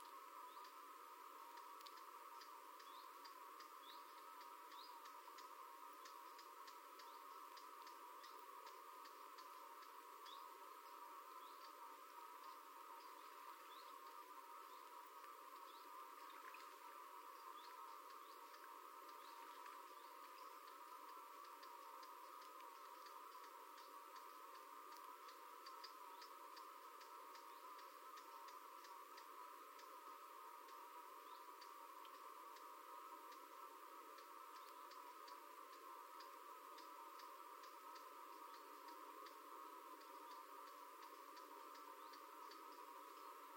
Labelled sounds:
Eurasian Blackcap (Sylvia atricapilla)